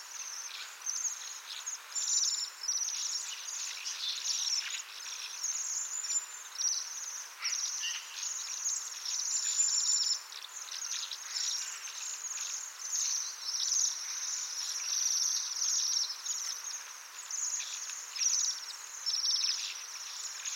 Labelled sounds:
Bohemian Waxwing (Bombycilla garrulus)